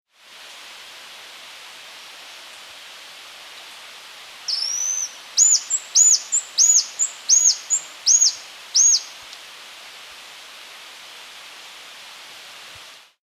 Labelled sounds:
Slaty-backed Chat-Tyrant (Ochthoeca cinnamomeiventris)
- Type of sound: agitated call
- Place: R.N. Rio Blanco, Caldas, Colombia
- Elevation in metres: 2600
- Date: 2009-12-29 09:00